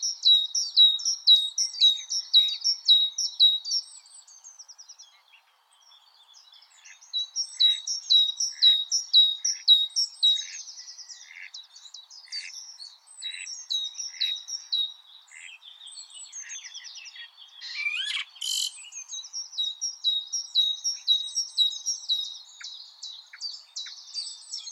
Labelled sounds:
Great Tit (Parus major)
- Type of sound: song